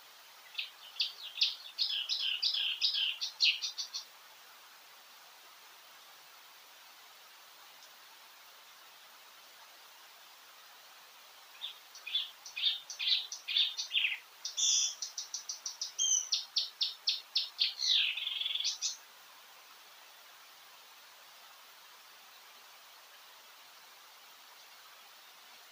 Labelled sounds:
Marsh Warbler (Acrocephalus palustris)
- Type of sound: song